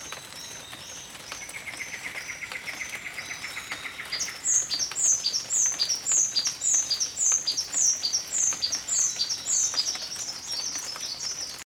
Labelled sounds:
White-browed Scrubwren (Sericornis frontalis)
- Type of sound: song